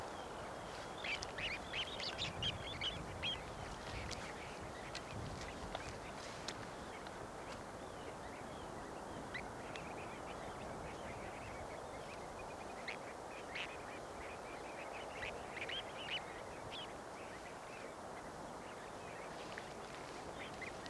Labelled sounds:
Dunlin (Calidris alpina)
- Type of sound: alarm call, call, feeding calls, flight call
- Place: Eastern Region, Iceland
- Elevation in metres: 10
- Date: 2018-08-09 19:00